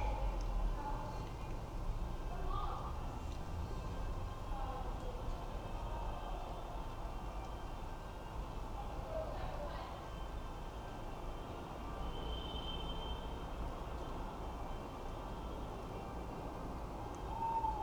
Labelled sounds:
Tawny Owl (Strix aluco)
- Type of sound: song